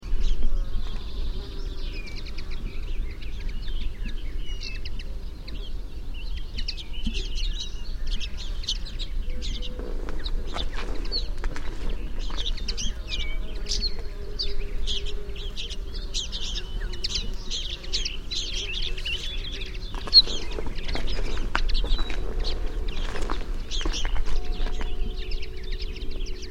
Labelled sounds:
Common Linnet (Linaria cannabina)
- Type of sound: call, song
- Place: Auroux, Lozère, Occitanie, France
- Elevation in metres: 1100
- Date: 2018-07-16 07:00